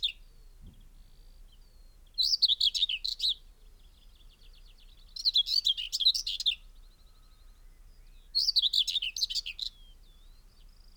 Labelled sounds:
Common Whitethroat (Curruca communis)
- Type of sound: song